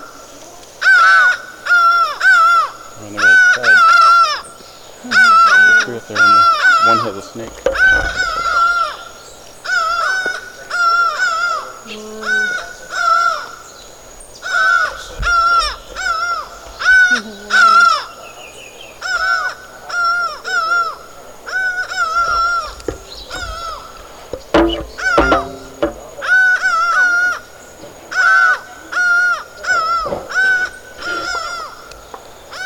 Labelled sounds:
Laughing Falcon (Herpetotheres cachinnans)
- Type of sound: call